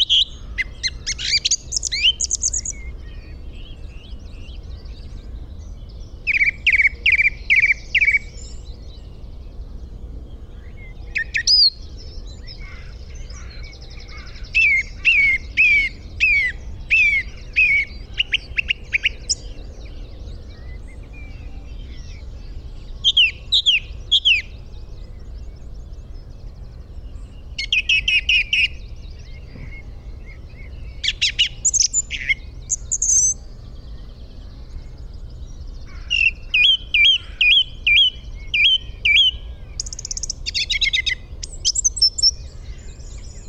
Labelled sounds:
Song Thrush (Turdus philomelos)
- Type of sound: song